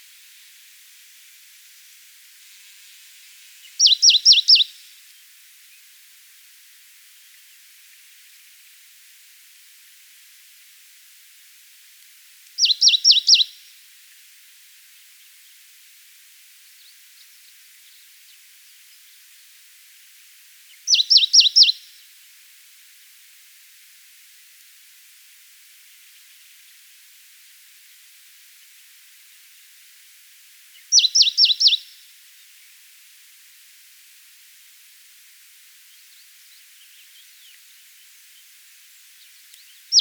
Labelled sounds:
Dusky Warbler (Phylloscopus fuscatus)
- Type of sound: song